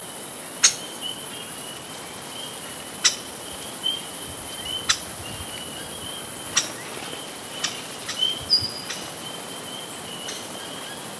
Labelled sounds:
Smoky-brown Woodpecker (Leuconotopicus fumigatus)
- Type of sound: call
- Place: Dinira National Park, Lara, Venezuela
- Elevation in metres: 2400
- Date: 2000-07-23 08:00
- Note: ID certainty 80%. (Archiv. tape 111 side B track 14 seq. A)